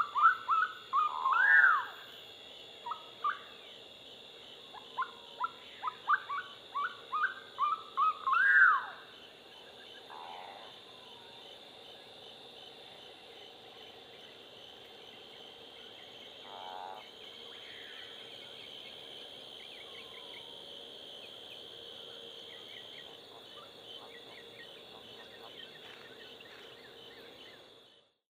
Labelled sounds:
Pauraque (Nyctidromus albicollis)